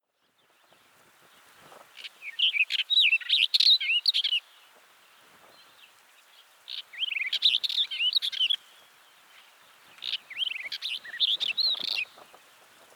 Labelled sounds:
Black Wheatear (Oenanthe leucura)
- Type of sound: song
- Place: Bou Omrane, El Guetar, Gafsa, Tunisia
- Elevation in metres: 600
- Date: 2015-05-16 11:00
- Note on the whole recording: High-pass filter (1500Hz, 12db)